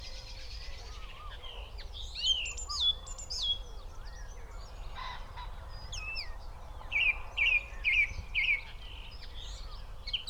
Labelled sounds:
Song Thrush (Turdus philomelos)
- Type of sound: song
- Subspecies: clarkei
- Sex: male
- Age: adult
- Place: Ryedale District, (near Helperthorpe), North Yorkshire, England, United Kingdom
- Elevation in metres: 80
- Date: 2020-04-04 07:20
- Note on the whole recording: Song thrush song soundscape ... xlr mics in a SASS on a tripod to a Zoom H5 ... not filtered .. . background noise ... taken from extended recording